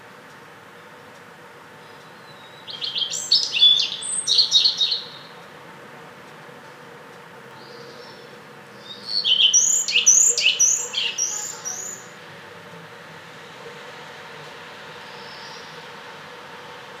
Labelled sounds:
Common Redstart (Phoenicurus phoenicurus)
- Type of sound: aberrant, song, subsong
- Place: Montpellier, Hérault, Occitanie, France
- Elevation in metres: 40
- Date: 2024-04-30 20:59